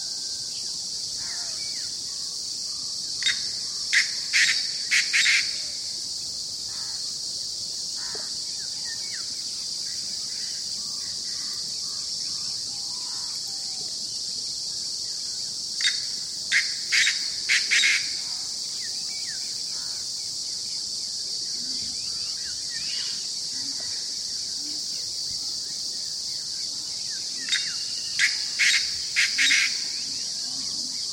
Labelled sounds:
Painted Francolin (Francolinus pictus)
- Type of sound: song